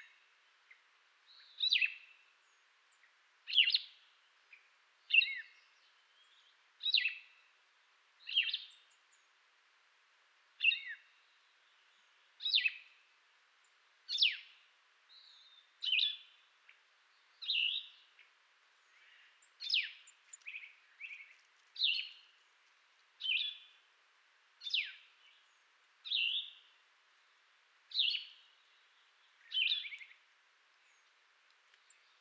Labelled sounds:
Plumbeous Vireo (Vireo plumbeus)
- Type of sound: song